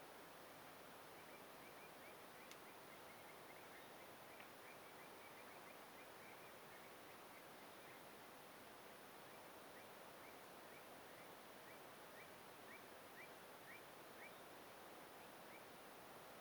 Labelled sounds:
Pied Avocet (Recurvirostra avosetta)
- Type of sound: nocturnal flight call
- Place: Merville-Franceville-Plage, Calvados, Normandie, France
- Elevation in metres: 10
- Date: 2020-04-04 00:40